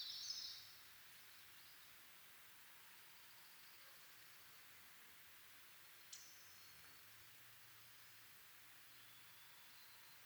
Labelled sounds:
Northern Waterthrush (Parkesia noveboracensis)
- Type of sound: song